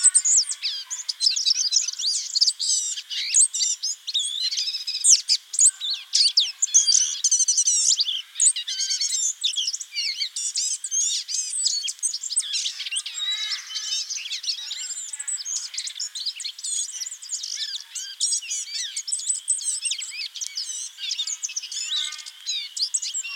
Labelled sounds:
Blue-grey Gnatcatcher (Polioptila caerulea)
- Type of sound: song